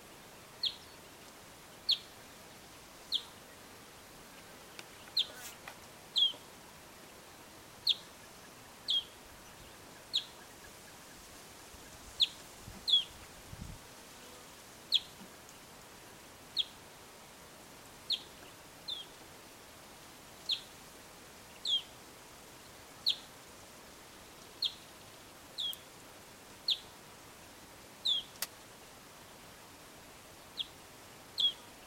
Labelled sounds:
Amethyst Sunbird (Chalcomitra amethystina)
- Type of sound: call